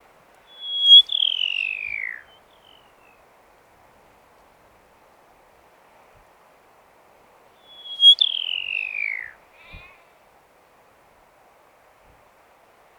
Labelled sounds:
African Rock Pipit (Anthus crenatus)
- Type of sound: song
- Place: Thaba-Tseka, Lesotho
- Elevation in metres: 2800
- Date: 2017-11-26 12:00